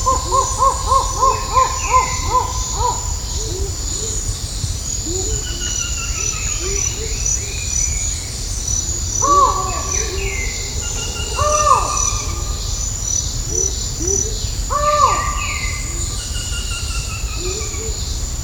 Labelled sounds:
Collared Forest Falcon (Micrastur semitorquatus)
- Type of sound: dawn song